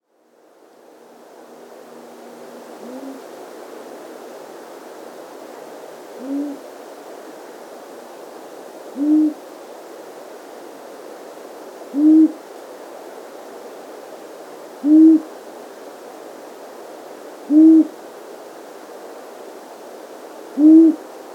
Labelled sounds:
Long-eared Owl (Asio otus)
- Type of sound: song
- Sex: male
- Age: adult
- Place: Straumsbukta, Norway
- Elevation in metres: 20
- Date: 2023-01-30 23:30
- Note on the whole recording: Winter snow, -11C in spruce plantation at 69N. Sang till 0230 in the morning but silent after that